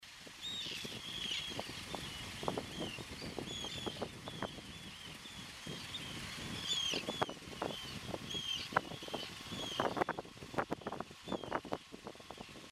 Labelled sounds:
Arctic Tern (Sterna paradisaea)
- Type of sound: flight call
- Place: Jökulsárlón, Iceland
- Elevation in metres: 0
- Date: 2009-05-14 01:24
- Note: filtering soundforge